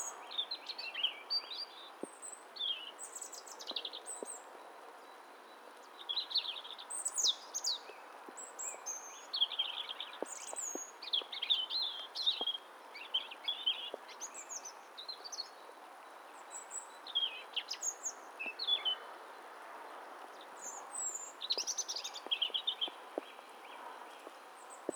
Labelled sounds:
European Robin (Erithacus rubecula)
- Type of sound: song